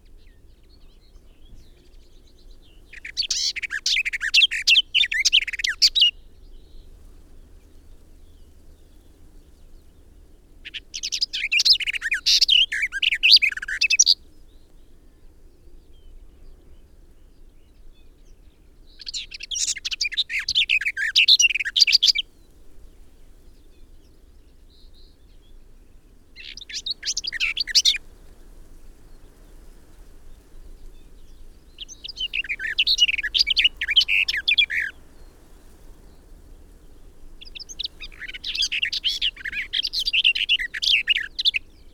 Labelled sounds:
Garden Warbler (Sylvia borin)
- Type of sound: song